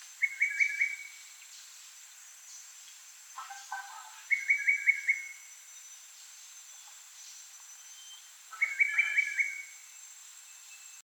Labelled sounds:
Bright-rumped Attila (Attila spadiceus)
- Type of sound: vesper calling